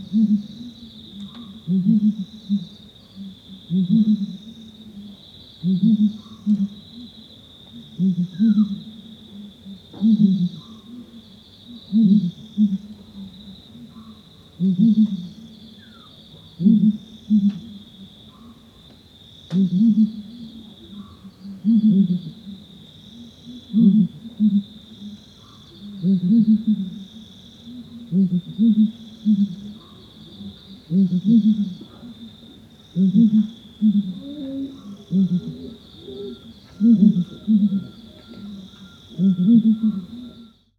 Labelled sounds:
Southern Ground Hornbill (Bucorvus leadbeateri)
- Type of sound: song